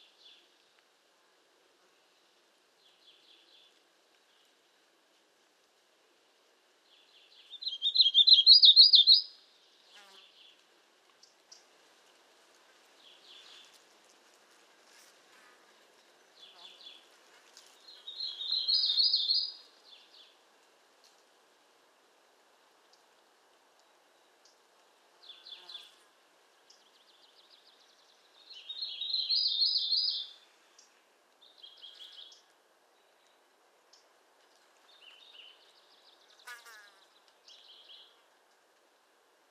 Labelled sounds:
Painted Whitestart (Myioborus pictus)
- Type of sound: song